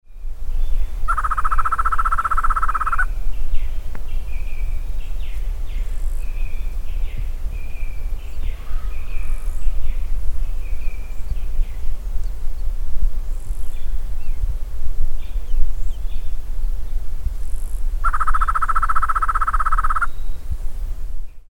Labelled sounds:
Collared Antshrike (Thamnophilus bernardi)
- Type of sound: song?
- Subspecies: shumbae
- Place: south of Jaen, Cajamarca, Peru
- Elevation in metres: 800
- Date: 2011-01-01 12:45
- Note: No notes, so time approximate, possibly after playback (of nominate ssp). Male